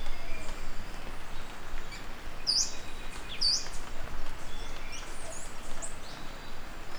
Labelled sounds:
White-whiskered Hermit (Phaethornis yaruqui)
- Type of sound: call
- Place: Vía a las Cascadas, Mindo, Pichincha, Ecuador
- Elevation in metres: 1300
- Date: 2023-11-18 06:21